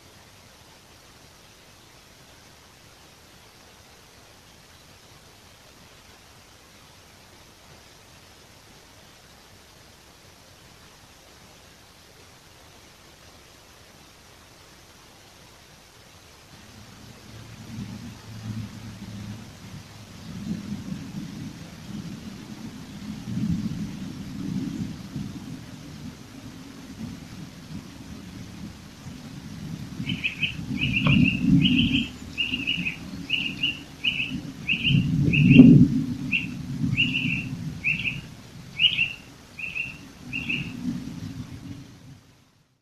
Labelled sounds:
Eurasian Nuthatch (Sitta europaea)